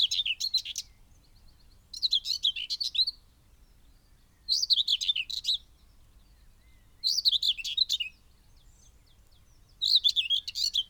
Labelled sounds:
Common Whitethroat (Curruca communis)
- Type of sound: song